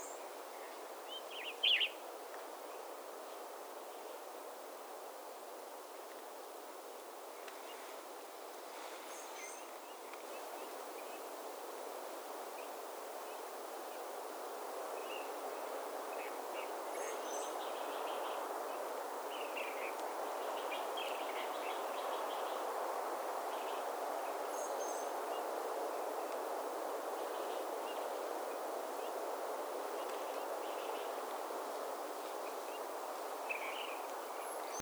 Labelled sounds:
Western Tanager (Piranga ludoviciana)